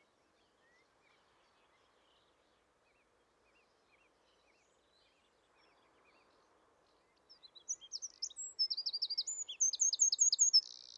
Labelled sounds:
Song Thrush (Turdus philomelos)